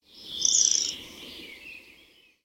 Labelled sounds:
Mistle Thrush (Turdus viscivorus)
- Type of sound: call
- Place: Petäjävesi, Piesalankylä, Central Finland, Finland
- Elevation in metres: 120
- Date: 2007-05-29 07:00